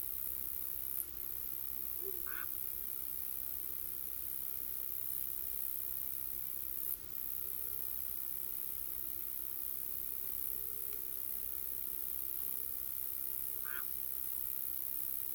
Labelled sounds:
Little Egret (Egretta garzetta)
- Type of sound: nocturnal flight call
- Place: Guerfand, Saône-et-Loire, Bourgogne-Franche-Comté, France
- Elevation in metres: 200
- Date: 2021-09-17 00:40